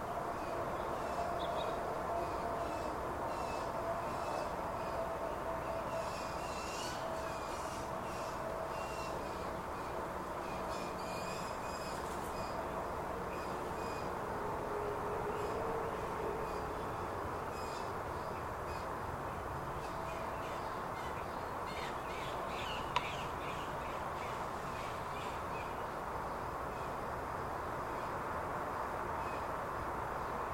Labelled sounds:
Blue Jay (Cyanocitta cristata)